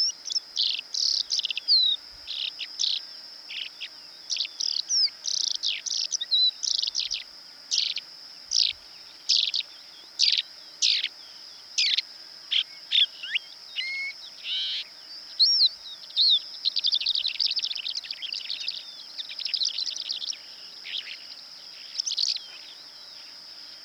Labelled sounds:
Mediterranean Short-toed Lark (Alaudala rufescens)
- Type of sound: song